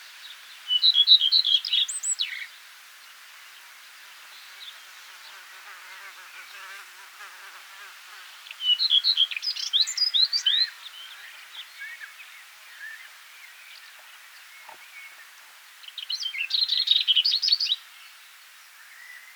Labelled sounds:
Common Redstart (Phoenicurus phoenicurus)
- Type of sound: song
- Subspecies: samamisicus
- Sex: male
- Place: Tsodoreti, Mtskheta-Mtianeti, Georgia
- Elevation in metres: 950
- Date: 2019-06-05 16:00